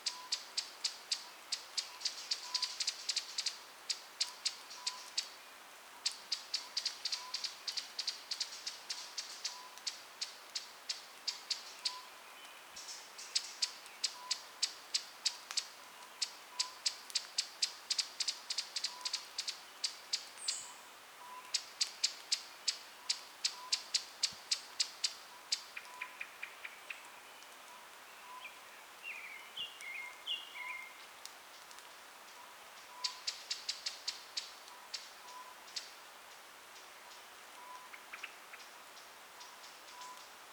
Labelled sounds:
Pale Thrush (Turdus pallidus)